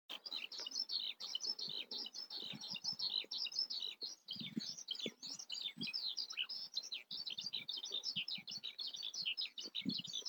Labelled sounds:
Oriental Skylark (Alauda gulgula)
- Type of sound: song
- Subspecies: weigoldi
- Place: Shanghai, Shanghai, China
- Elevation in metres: 0
- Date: 2021-04-23 11:50